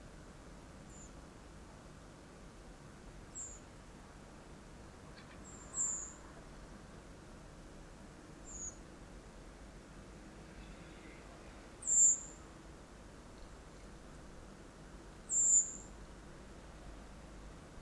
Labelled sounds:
Redwing (Turdus iliacus)
- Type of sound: nocturnal flight call
- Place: Moeskroen, Henegouwen, Waals Gewest, Belgium
- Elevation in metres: 40
- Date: 2021-03-21 00:30